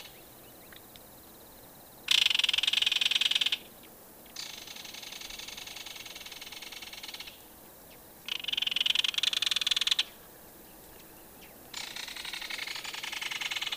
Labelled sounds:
Belted Kingfisher (Megaceryle alcyon)